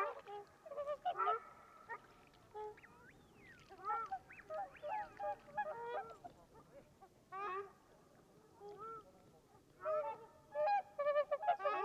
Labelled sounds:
Whooper Swan (Cygnus cygnus)
- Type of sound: song